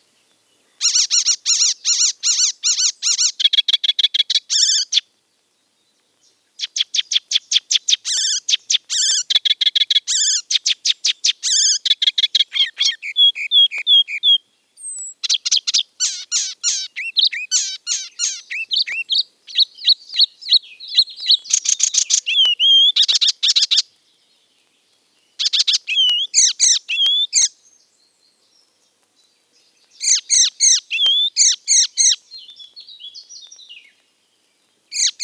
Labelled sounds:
Icterine Warbler (Hippolais icterina)
- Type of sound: song